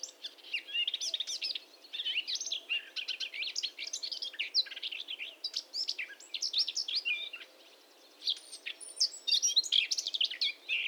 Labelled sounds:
Eurasian Blackcap (Sylvia atricapilla)
- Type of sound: song